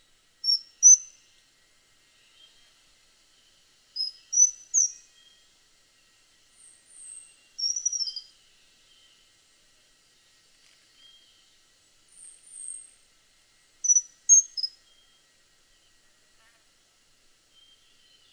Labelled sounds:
Lompobattang Flycatcher (Ficedula bonthaina)
- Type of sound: song